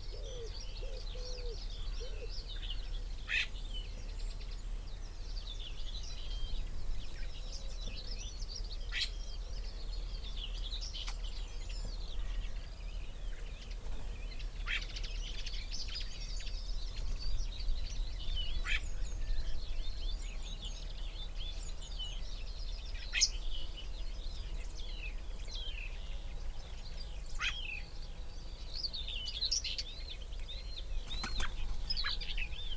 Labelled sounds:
Common Blackbird (Turdus merula)